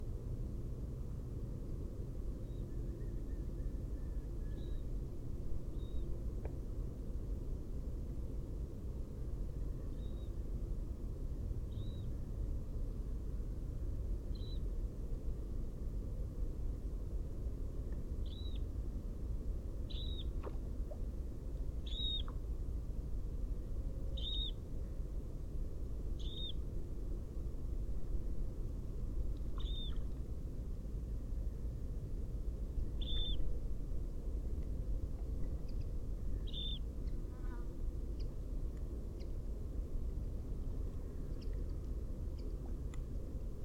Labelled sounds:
Dunlin (Calidris alpina)
- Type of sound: flight call
- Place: Pilmore, Cork, County Cork, Ireland
- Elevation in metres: 10
- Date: 2022-08-07 17:00